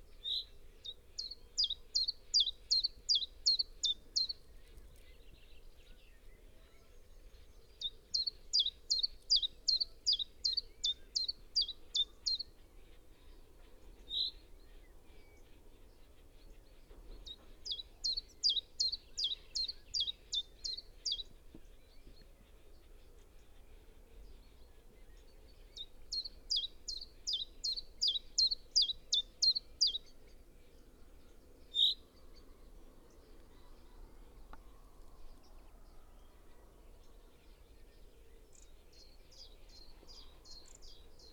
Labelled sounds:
Common Chiffchaff (Phylloscopus collybita)
- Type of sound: song